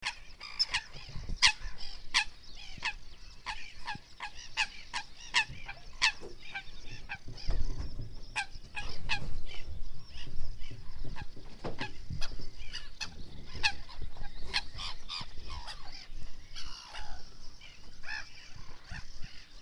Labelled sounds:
Eurasian Coot (Fulica atra)
- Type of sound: call
- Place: Siikalahti, Parikkala, South Karelia, Finland
- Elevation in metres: 70
- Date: 2014-06-05 06:15